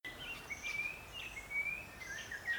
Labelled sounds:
Klaas's Cuckoo (Chrysococcyx klaas)
- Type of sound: song
- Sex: male
- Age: adult
- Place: Yaounde, Bastos, near to WWF headquarters, Cameroon
- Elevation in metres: 800
- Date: 2019-02-28 07:00
- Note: Male seen and heard on a exposed tree near the trail. Recording distance was maybe 5 meters